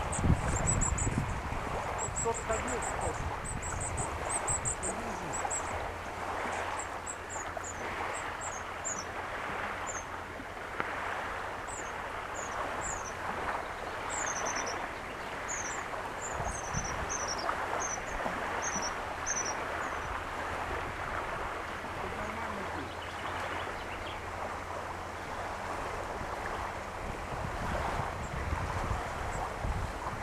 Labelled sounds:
Long-tailed Tit (Aegithalos caudatus)
- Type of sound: begging call